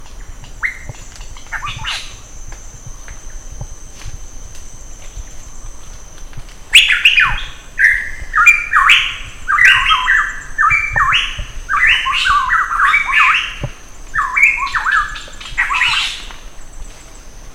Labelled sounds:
Northern Variable Pitohui (Pitohui kirhocephalus)
- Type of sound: song
- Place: Manokwari Barat (near Manokwari), Kabupaten Manokwari, Papua Barat, Indonesia
- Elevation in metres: 10
- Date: 2017-09-24 09:00